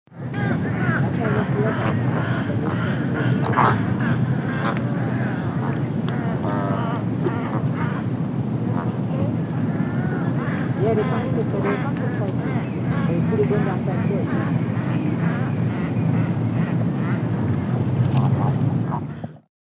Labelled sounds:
Tricolored Heron (Egretta tricolor)
- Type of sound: flight call
- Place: Caroni Swamp, Trinidad & Tobago
- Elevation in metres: 10
- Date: 2019-02-21 17:00
- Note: Vocalizations from several individuals as they came in to evening roost and jostled for perches in mangroves amid red mangrove swamp